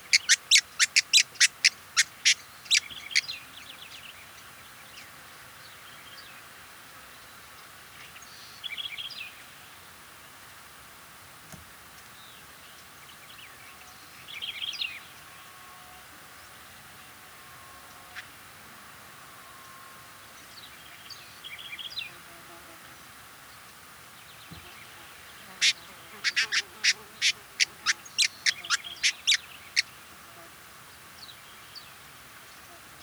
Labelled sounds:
Hooded Visorbearer (Augastes lumachella)